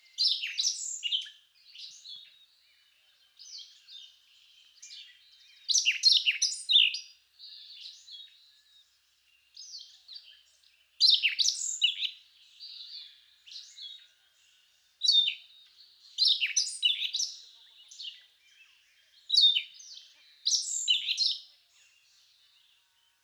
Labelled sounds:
Orange-billed Nightingale-Thrush (Catharus aurantiirostris)
- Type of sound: song
- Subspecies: melpomene
- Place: San Pablo Etla, Oaxaca, Mexico
- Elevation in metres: 1700
- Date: 2021-04-18 07:30